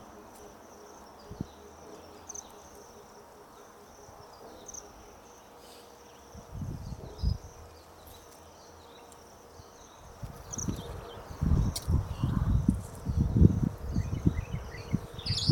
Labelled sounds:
Senegal Parrot (Poicephalus senegalus)
- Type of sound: call
- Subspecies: versteri
- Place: Shai Hills Reserve, Ghana
- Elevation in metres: 30
- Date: 2021-10-28 09:30